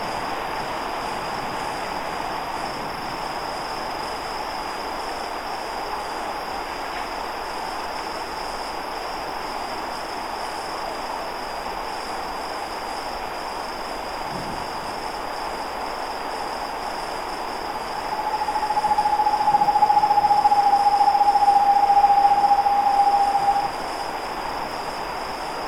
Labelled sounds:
Foothill Screech Owl (Megascops roraimae)
- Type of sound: song